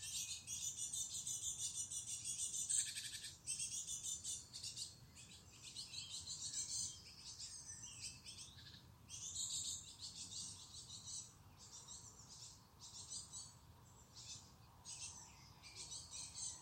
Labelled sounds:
Great Tit (Parus major)
- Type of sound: begging call